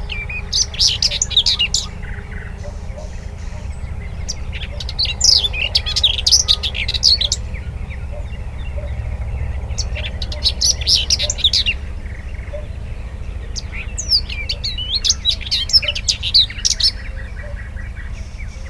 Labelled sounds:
Common Whitethroat (Curruca communis)
- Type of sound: song